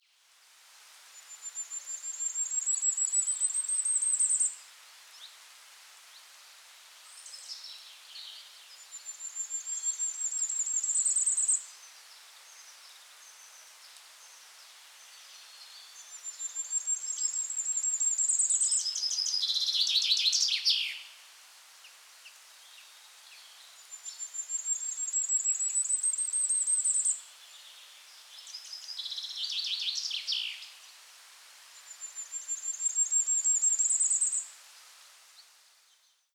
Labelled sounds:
Common Firecrest (Regulus ignicapilla)
- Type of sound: song
- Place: Gmina Kobiór, pszczyński, śląskie, Poland
- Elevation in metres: 240
- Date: 2019-04-14 11:00
- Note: Mostly coniferous forest, high and low pass filters, ZOOM H1n